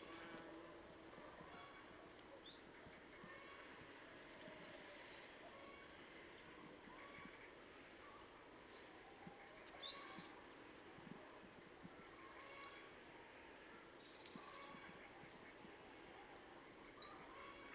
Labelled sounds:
Yellow-browed Warbler (Phylloscopus inornatus)
- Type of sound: call